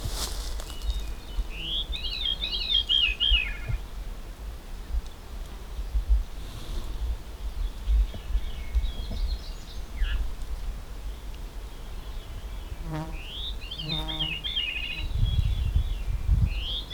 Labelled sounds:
Veery (Catharus fuscescens)
- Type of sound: call, song
- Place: Mollidgewock Road, Errol, Coos County, New Hampshire, United States
- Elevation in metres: 400
- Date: 2020-06-28 11:30
- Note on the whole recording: Bird not seen. More than one Veery in the area. Seemed to be moving in within the Alders from time to time. Clip was trimmed and amplified